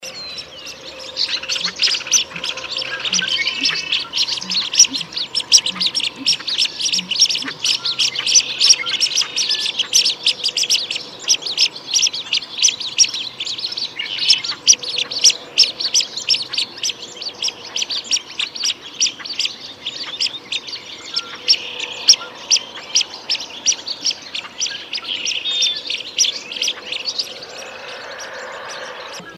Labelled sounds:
Blue-winged Teal (Spatula discors)
- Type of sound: interaction calls
- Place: Crow Valley Campground, Pawnee Grasslands, CO, United States
- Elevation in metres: 1500
- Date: 2014-06-04 04:44
- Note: several pairs interacting on the water; not sure of social context (courtship?); same individuals as in a subsequent recording